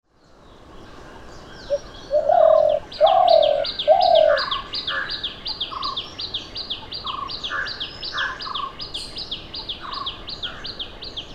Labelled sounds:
Spotted Dove (Spilopelia chinensis)